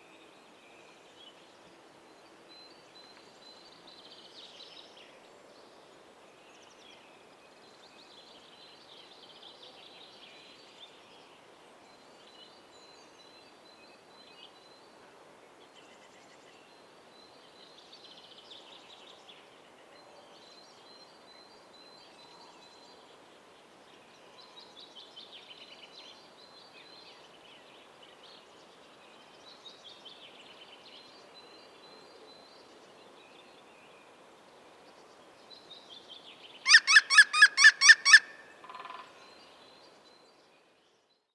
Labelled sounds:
European Green Woodpecker (Picus viridis)
- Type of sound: song